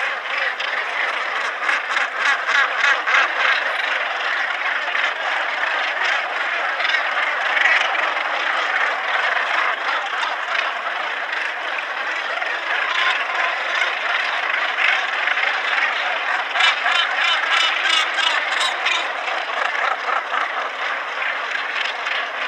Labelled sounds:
Northern Gannet (Morus bassanus)
- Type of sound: call